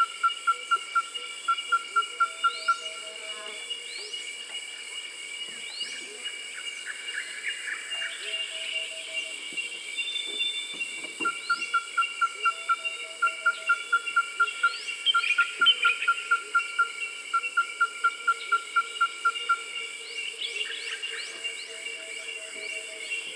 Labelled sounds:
Yellow-throated Tinkerbird (Pogoniulus subsulphureus)
- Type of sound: song